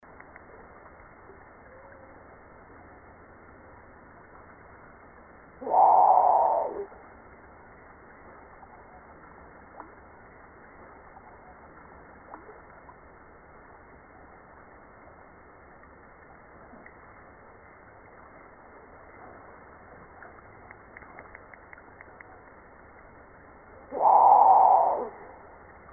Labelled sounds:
Great Potoo (Nyctibius grandis)
- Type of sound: song
- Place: Finca San Jorge, Morelia/Caquetá, Colombia
- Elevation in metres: 240
- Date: 2021-03-05 21:30